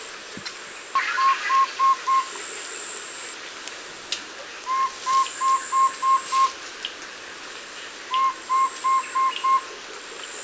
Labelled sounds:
White-spotted Flufftail (Sarothrura pulchra)
- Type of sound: song